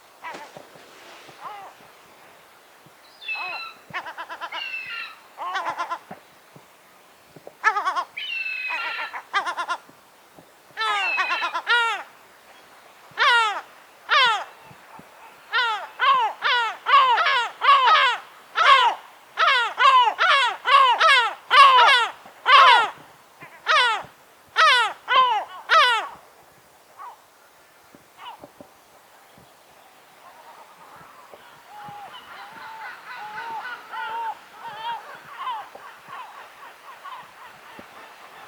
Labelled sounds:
Yellow-legged Gull (Larus michahellis)
- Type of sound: flight call